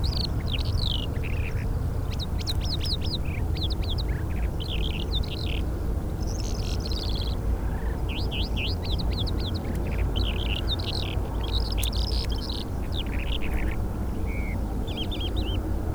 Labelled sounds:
Calandra Lark (Melanocorypha calandra)
- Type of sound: song